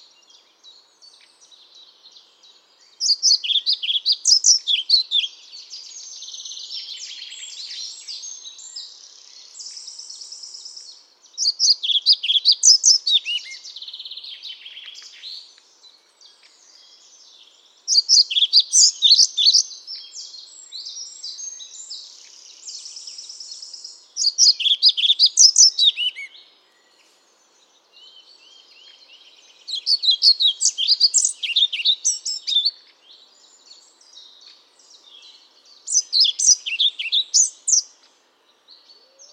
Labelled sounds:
European Pied Flycatcher (Ficedula hypoleuca)
- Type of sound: song